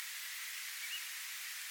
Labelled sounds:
Spotted Redshank (Tringa erythropus)
- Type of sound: nocturnal flight call
- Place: Bremerhaven, Bremen, Germany
- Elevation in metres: 10
- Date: 2020-08-30 01:30
- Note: ID not 100% sure